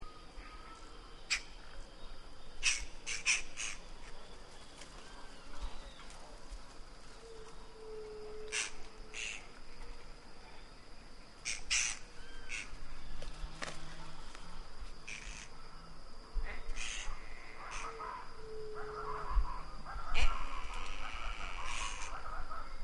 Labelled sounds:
Black-collared Hawk (Busarellus nigricollis)
- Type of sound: call
- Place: Pantanal Wildlife Center, MT, Brazil
- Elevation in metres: 110
- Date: 2011-09-01 05:42
- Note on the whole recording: Guttural croaks and growls from a pair, ~15m. Habitat is tropical deciduous woodland in dry season